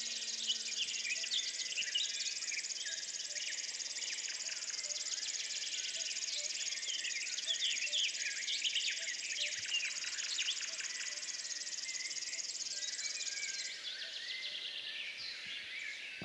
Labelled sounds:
River Warbler (Locustella fluviatilis)
- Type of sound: song